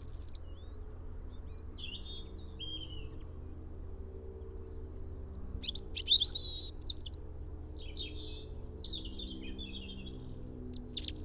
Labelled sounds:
European Robin (Erithacus rubecula)
- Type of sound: song